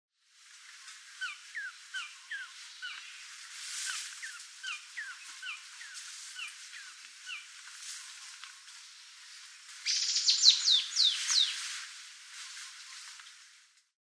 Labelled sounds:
Madagascar Cuckooshrike (Ceblepyris cinereus)
- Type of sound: call, song
- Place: Ranomafana National Park, Fianarantsoa, Madagascar
- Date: 2012-10-21 09:00